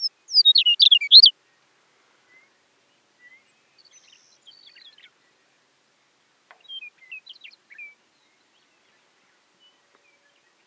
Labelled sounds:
Chestnut-collared Longspur (Calcarius ornatus)